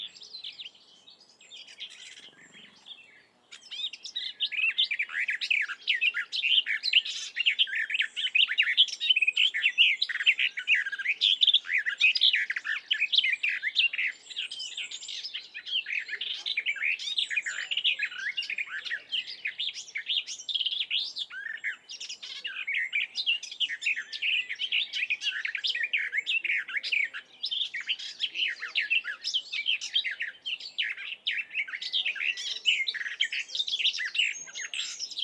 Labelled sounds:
Garden Warbler (Sylvia borin)
- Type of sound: song
- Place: Carnakill Point, Westmeath, County Westmeath, Ireland
- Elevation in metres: 50
- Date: 2022-05-28 20:00